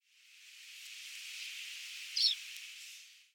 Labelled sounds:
New Zealand Pipit (Anthus novaeseelandiae)
- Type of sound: call
- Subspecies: aucklandicus
- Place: Enderby Island, New Zealand
- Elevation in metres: 20
- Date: 2017-11-16 13:00
- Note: Recording equipment: Marantz PMD-661 mkIII / Sennheiser ME 67 Recording modified using Audacity 2.2.0 : - normalized (-0.5 dB) - high pass filter (2500 Hz / rolloff 36 dB) - fade in / fade out